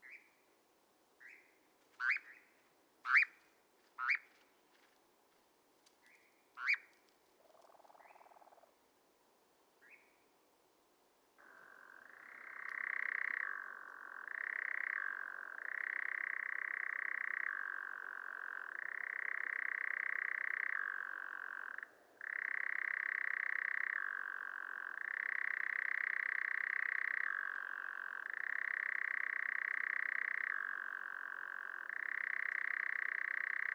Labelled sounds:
European Nightjar (Caprimulgus europaeus)